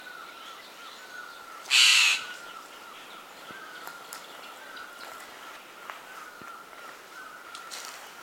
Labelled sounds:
Collared Treepie (Dendrocitta frontalis)
- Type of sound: call
- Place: Sessni Camp, Eaglenest, Arunachal Pradesh, India
- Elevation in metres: 1600
- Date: 2017-03-04 16:00
- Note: One in dense bamboo, a few km below Bompu camp at 1600m